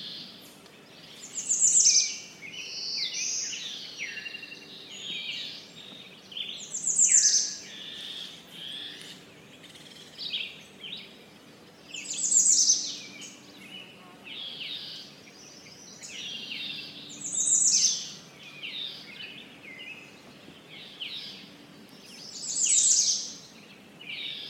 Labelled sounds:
American Redstart (Setophaga ruticilla)